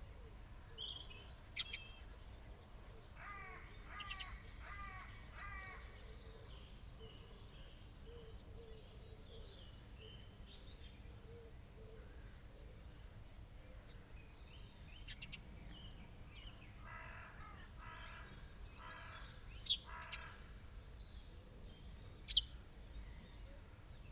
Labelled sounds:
Eurasian Tree Sparrow (Passer montanus)
- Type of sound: call